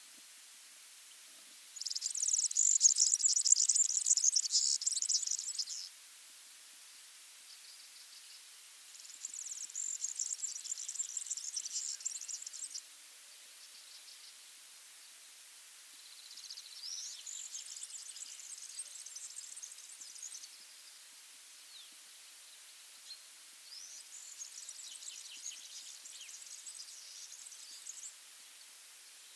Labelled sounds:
European Serin (Serinus serinus)
- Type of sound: song
- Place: Arboussols, Pyrénées-Orientales, Occitanie, France
- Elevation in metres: 600
- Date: 2022-03-14 09:48